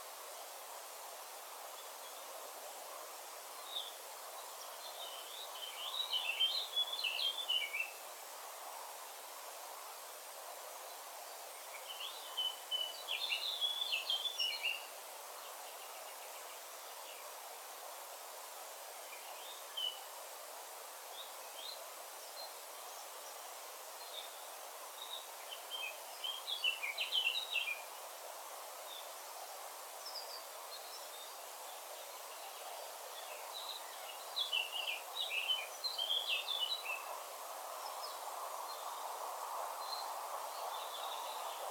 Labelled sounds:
Eurasian Blackcap (Sylvia atricapilla)
- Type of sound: song